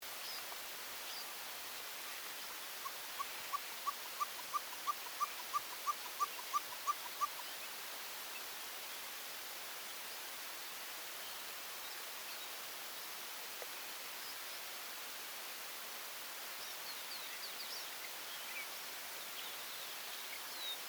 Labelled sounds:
Least Seedsnipe (Thinocorus rumicivorus)
- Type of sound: call
- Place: Estacion Biologica Juan Mazar Barnett, Lago Buenos Aires, Santa Cruz, Argentina
- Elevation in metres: 700
- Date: 2018-01-03 07:30
- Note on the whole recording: Calling from low growing steppe vegetation approximately 50-60ft away, ID certainty 95% (later in the day heard exact same call then saw a Least Seedsnipe perched atop a bush from where the call had come)